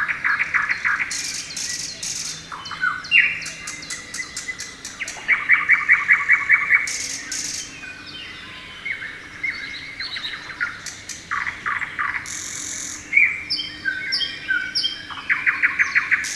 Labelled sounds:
Thrush Nightingale (Luscinia luscinia)
- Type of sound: song